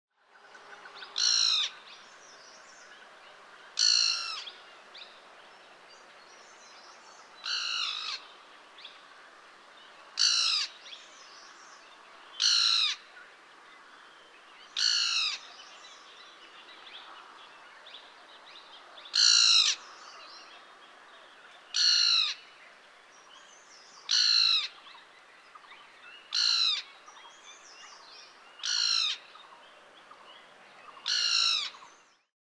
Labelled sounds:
Great Barbet (Psilopogon virens)
- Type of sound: Call
- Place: Sattal, Nainital, Uttarakhand, India
- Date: 2019-04-14 09:00